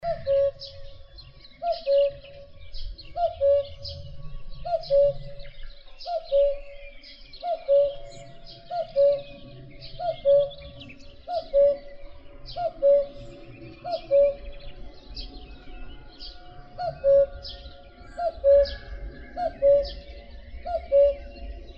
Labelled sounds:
Common Cuckoo (Cuculus canorus)
- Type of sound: song
- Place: Palazzolo sull'Oglio, Brescia, Lombardy, Italy
- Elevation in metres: 180
- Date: 2012-06-05 12:30